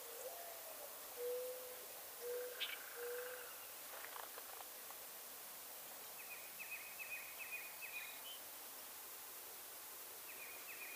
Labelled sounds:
Bewick's Wren (Thryomanes bewickii)